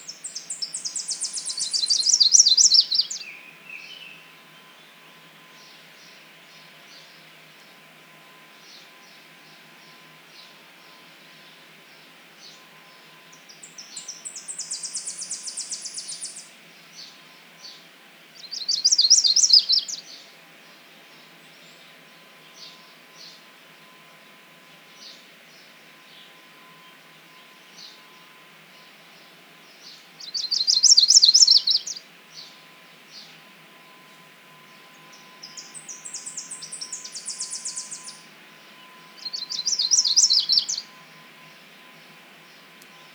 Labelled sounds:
Chestnut-sided Warbler (Setophaga pensylvanica)
- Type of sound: song